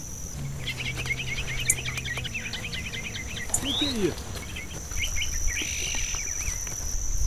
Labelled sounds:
Blue-grey Saltator (Saltator coerulescens)
- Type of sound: song
- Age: adult
- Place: Aruanã - GO (near Aruanã), Aruanã, Goiás, Brazil
- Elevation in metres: 260
- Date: 2024-03-22 8:57
- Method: in the hand